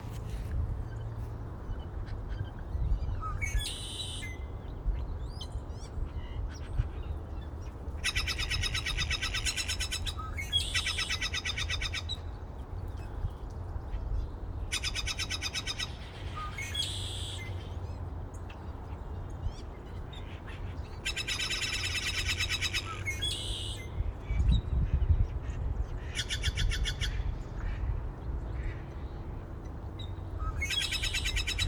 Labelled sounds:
Steller's Jay (Cyanocitta stelleri)
- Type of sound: call
- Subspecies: stelleri
- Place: Ballinger Park, Mountlake Terrace, Snohomish County, Washington, United States
- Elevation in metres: 90
- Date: 2019-01-28 10:51
- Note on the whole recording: Group of 11 individuals in a hawthorn. Most were vocalizing using a variety of call repertoire, but occasionally one or 2 would break into complex sotto voce song